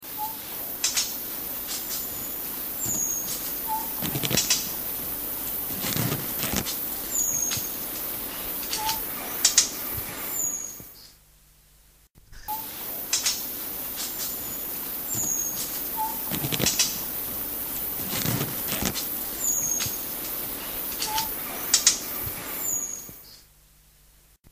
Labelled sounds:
Black-fronted Bushshrike (Chlorophoneus nigrifrons)
- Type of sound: call
- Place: Ndundulu, Udzungwa Mts, Iringa Region, Tanzania
- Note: Call type1, normal type, with two birds, the clicking type